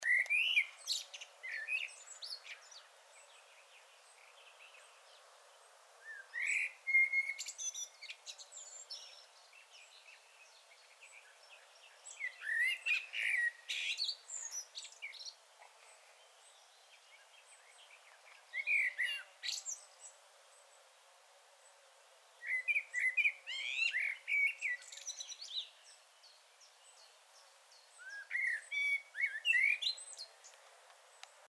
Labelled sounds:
Common Blackbird (Turdus merula)
- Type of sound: song
- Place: Cottessen, Zuid-Limburg, Netherlands
- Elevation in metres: 159
- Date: 2010-06-13 12:00